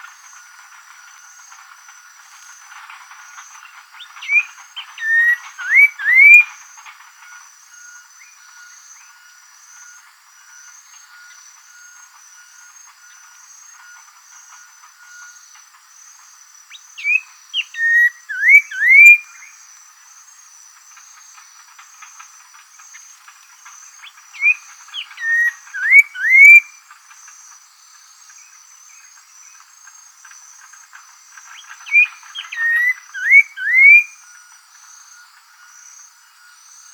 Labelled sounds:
Tanzanian Illadopsis (Illadopsis distans)